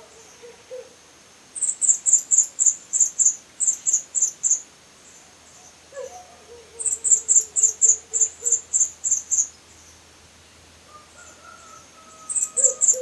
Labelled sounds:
Glittering-throated Emerald (Chionomesa fimbriata)
- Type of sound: song